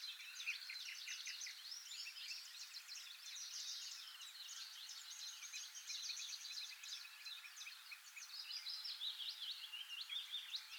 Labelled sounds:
Tree Pipit (Anthus trivialis)
- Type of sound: song